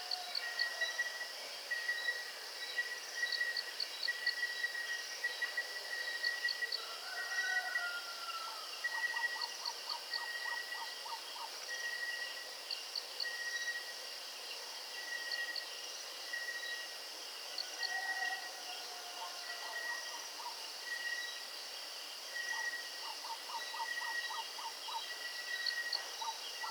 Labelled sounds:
Bates's Nightjar (Caprimulgus batesi)
- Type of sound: song